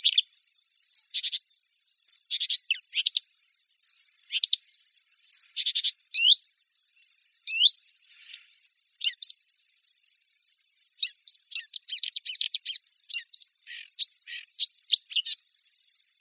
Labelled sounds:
Marsh Warbler (Acrocephalus palustris)
- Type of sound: song